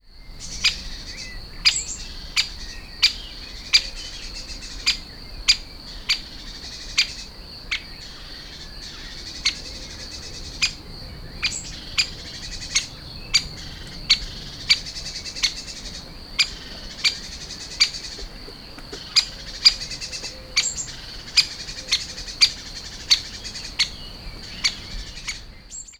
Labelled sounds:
Great Spotted Woodpecker (Dendrocopos major)
- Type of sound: alarm call
- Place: Cordes-sur-Ciel, Tarn, Occitanie, France
- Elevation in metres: 200
- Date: 2017-05-20 20:10